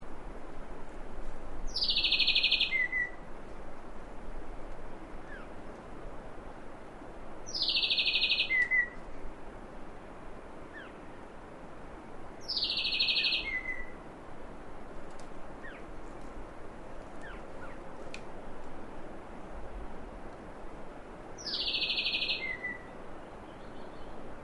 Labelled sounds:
White-breasted Wood Wren (Henicorhina leucosticta)
- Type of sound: song
- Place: Cabanas Copalinga, Zamora, Zamora-Chinchipe, Ecuador
- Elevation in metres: 1100
- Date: 2011-04-30 08:12